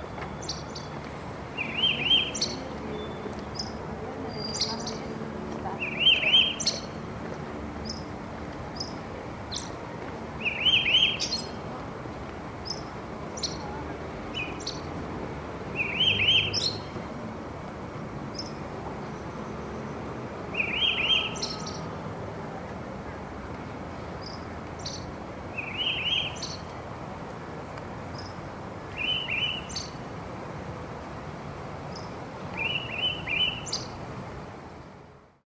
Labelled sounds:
Chiguanco Thrush (Turdus chiguanco)
- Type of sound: song